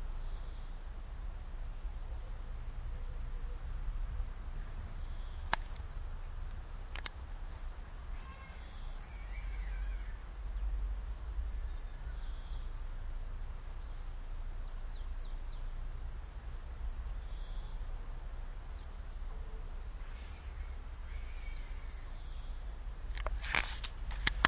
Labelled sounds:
Coal Tit (Periparus ater)